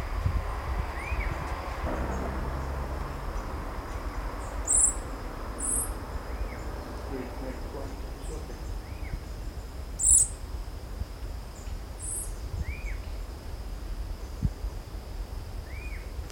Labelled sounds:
Yellow-whiskered Bush Tanager (Chlorospingus parvirostris)
- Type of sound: call